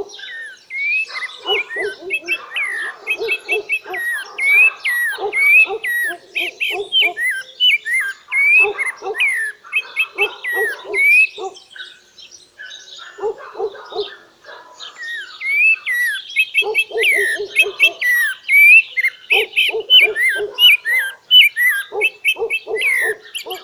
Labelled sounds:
Rufous-bellied Thrush (Turdus rufiventris)
- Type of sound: song